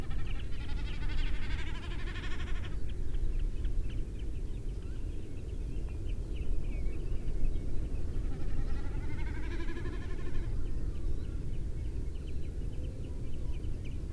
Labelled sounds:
Common Snipe (Gallinago gallinago)
- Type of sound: call, song
- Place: Argyll and Bute, Scotland, United Kingdom
- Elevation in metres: 0
- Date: 2018-05-24 06:13
- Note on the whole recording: Snipe drumming ... call ... not filtered ... parabolic ... background noise